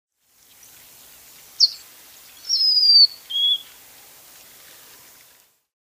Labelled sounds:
Golden-crowned Sparrow (Zonotrichia atricapilla)
- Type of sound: call, song
- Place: Big Laguna Lake, Cleveland National Forest (near Mount Laguna), San Diego County, California, United States
- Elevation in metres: 1600
- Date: 2018-10-26 09:43